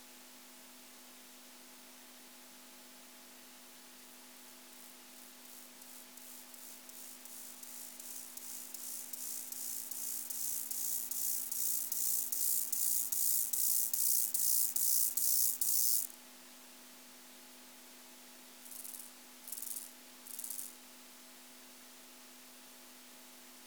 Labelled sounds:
Chorthippus mollis
- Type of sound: calling song